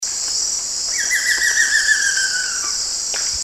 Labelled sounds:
Amazonian Barred Woodcreeper (Dendrocolaptes certhia)
- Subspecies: juruanus
- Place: Manu Wildlife Centre, Madre de Dios, Peru
- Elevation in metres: 300
- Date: 2008-07-13 15:00